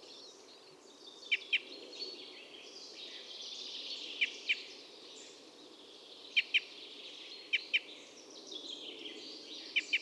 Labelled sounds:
Red Crossbill (Loxia curvirostra)